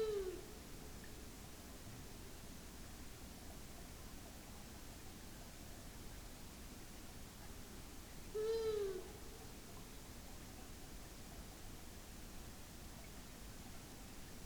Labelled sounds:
Long-eared Owl (Asio otus)
- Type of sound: song